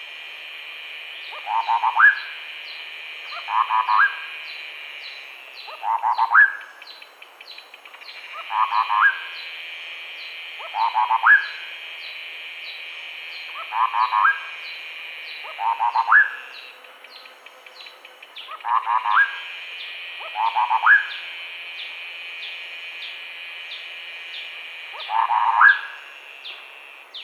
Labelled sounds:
White-browed Scimitar Babbler (Pomatorhinus schisticeps)